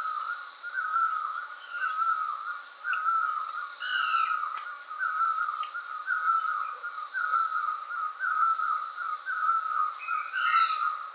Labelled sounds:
Great Barbet (Psilopogon virens)